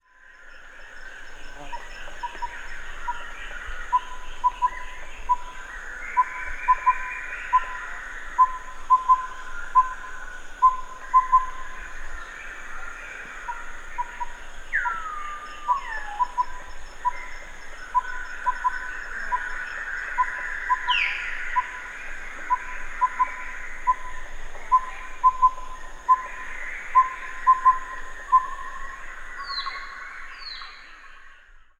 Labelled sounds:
Collared Owlet (Taenioptynx brodiei)
- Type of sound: song
- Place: Khao Yai, Thailand
- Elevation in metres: 500